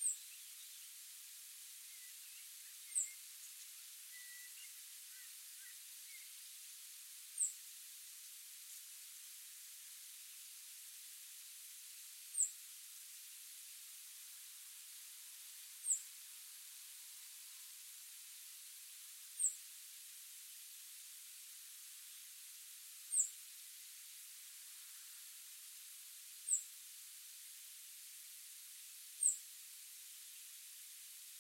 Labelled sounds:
Rock Bunting (Emberiza cia)
- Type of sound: call